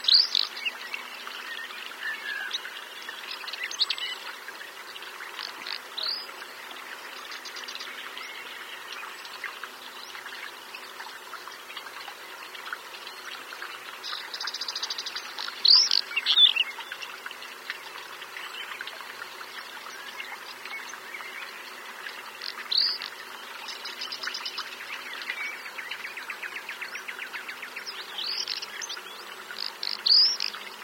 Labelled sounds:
Black Wheatear (Oenanthe leucura)